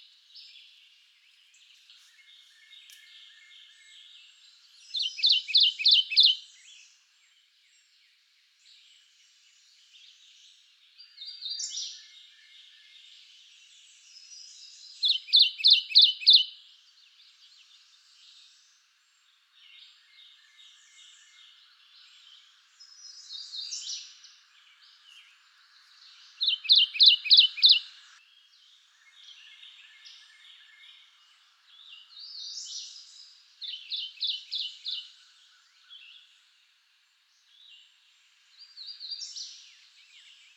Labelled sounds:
Kentucky Warbler (Geothlypis formosa)
- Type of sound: song